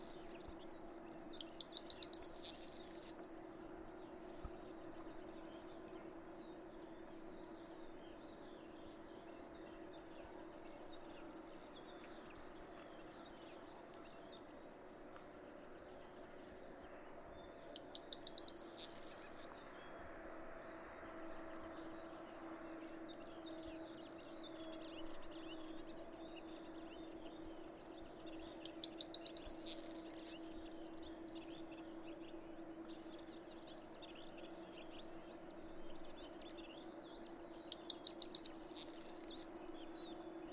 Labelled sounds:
Corn Bunting (Emberiza calandra)
- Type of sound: song
- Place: Comarca de Antequera (near Fuente de Piedra), Málaga, Andalucía, Spain
- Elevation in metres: 420
- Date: 2015-04-23 07:30